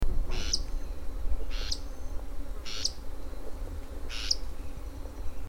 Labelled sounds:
Dusky-tailed Antbird (Drymophila malura)
- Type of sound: song
- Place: Forestal Belga (Cruce Caballero), San Pedro, Misiones, Argentina
- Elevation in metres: 420
- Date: 2019-10-19 10:00
- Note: BLL535-11 "AVES ARGENTINAS/AOP Inventario Fauna"